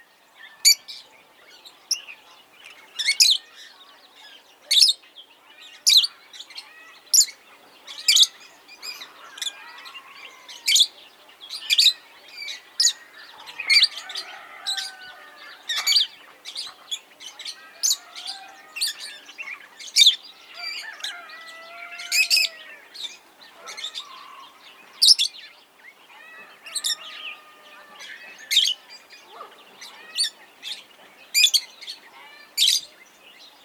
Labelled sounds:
Rosy-faced Lovebird (Agapornis roseicollis)
- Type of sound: call